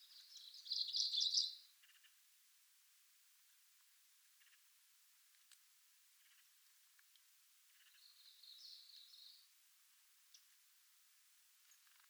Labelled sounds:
Black-throated Grey Warbler (Setophaga nigrescens)